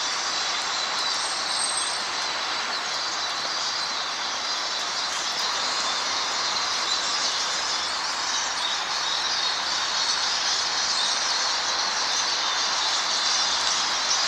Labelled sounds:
Eurasian Siskin (Spinus spinus)
- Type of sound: call